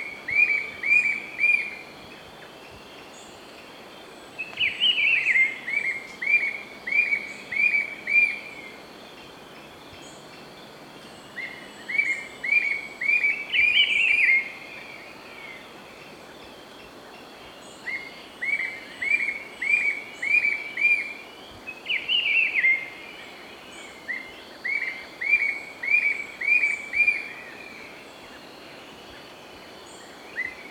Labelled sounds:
Bright-rumped Attila (Attila spadiceus)
- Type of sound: song